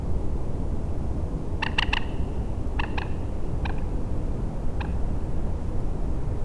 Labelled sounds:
Common Moorhen (Gallinula chloropus)
- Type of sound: nocturnal flight call
- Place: Fléron, Liège, Wallonie, Belgium
- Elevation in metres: 200
- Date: 2023-03-11 00:58